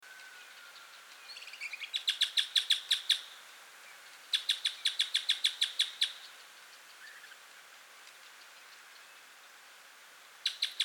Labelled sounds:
Grey-headed Kingfisher (Halcyon leucocephala)
- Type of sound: call
- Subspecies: leucocephala
- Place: Ecoboma Lodge, Manyara Region, Tanzania
- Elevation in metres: 950
- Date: 2017-11-02 06:32